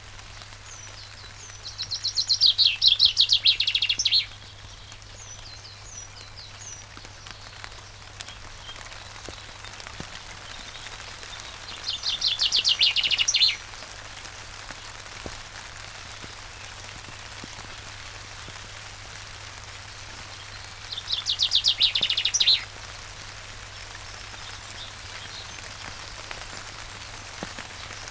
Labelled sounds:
Common Chaffinch (Fringilla coelebs)
- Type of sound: call, song
- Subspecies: coelebs
- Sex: male
- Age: adult
- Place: Ryedale District (near Helperthorpe), North Yorkshire, England, United Kingdom
- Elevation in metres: 80
- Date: 2024-04-27 05:56
- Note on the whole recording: Chaffinch song ... call ... taken from time edited extended unattended recording ... background noise ... over modulated in parts ... raining